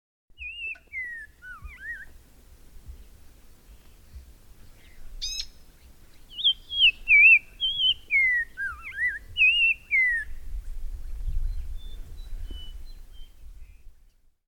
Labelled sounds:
Black-crowned Tchagra (Tchagra senegalus)
- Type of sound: song
- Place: Kordiabe, Dangme West, Greater Accra Region, Ghana
- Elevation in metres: 80
- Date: 2001-01-12 11:00
- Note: Probably filtered for noise. No exact coordinates (within Shai Hill NP). ID thanks to Peter Boesman